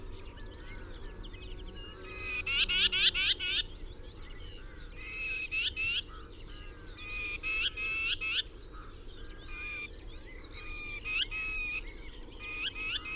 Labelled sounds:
Common Whitethroat (Curruca communis)
- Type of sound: call
- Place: Ryedale District (near Helperthorpe), North Yorkshire, England, United Kingdom
- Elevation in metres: 80
- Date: 2010-05-22 05:36